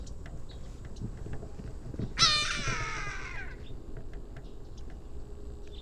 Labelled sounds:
Harris's Hawk (Parabuteo unicinctus)
- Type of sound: call
- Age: adult
- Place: Topolobampo, Ahome, Sinaloa, Mexico
- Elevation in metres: 0
- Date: 2020-01-13 10:30